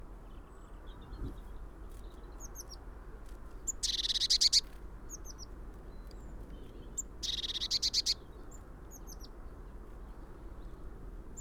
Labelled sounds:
Eurasian Blue Tit (Cyanistes caeruleus)
- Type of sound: song
- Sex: male
- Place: Ryedale District (near West Lutton), North Yorkshire, England, United Kingdom
- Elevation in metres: 100
- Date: 2015-02-13 08:00
- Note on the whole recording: Blue tit calls ... not filtered ... parabolic ... three birds foraging ... traffic noise